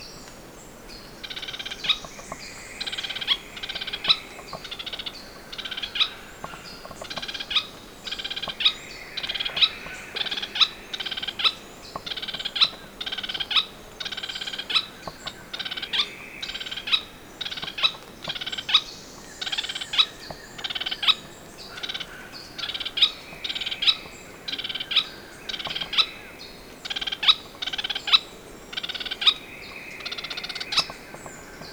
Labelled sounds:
Rufous-capped Spinetail (Synallaxis ruficapilla)
- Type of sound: song
- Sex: male
- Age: adult
- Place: National Forest Canela, Canela, Rio Grande do Sul, Brazil
- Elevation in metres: 750
- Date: 2023-08-01 09:00